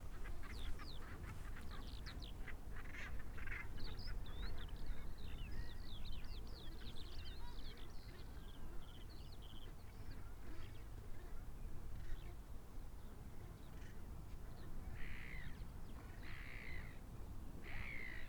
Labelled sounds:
Brant Goose (Branta bernicla)
- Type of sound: call, flight call
- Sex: female, male
- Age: adult
- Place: Chare Ends car park (near Holy Island), Northumberland, England, United Kingdom
- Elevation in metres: 10
- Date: 2024-02-24 11:45
- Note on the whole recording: Brent geese call ... from time edited extended recording ... background noise lots ... traffic ... voices ... planes ... flock takes flight 07:00 ... ish